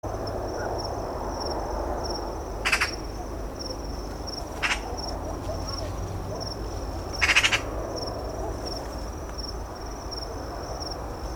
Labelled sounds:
Eurasian Magpie (Pica pica)
- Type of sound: alarm call, call
- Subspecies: bactriana
- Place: Yashkul', Yashkulsky District, Republic of Kalmykia, Russian Federation
- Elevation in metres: -10
- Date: 2023-09-11 18:00